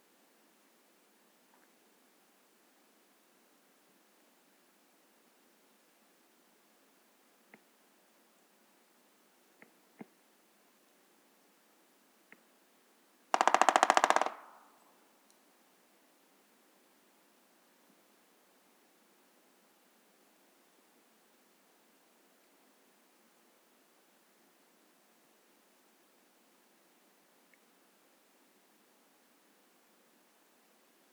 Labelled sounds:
Eurasian Three-toed Woodpecker (Picoides tridactylus)
- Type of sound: drumming